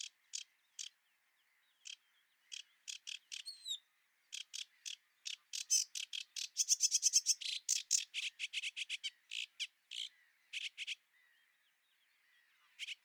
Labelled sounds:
Sedge Warbler (Acrocephalus schoenobaenus)
- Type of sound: song